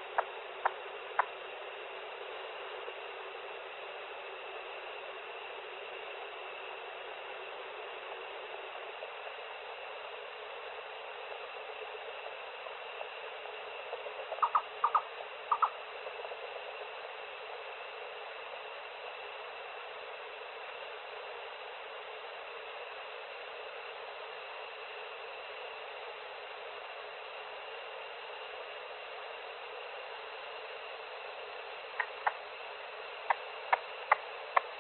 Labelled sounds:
Red-necked Nightjar (Caprimulgus ruficollis)